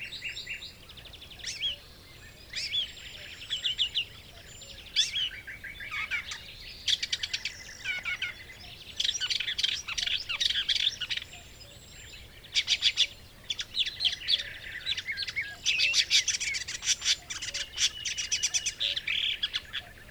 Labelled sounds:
Woodchat Shrike (Lanius senator)
- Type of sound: song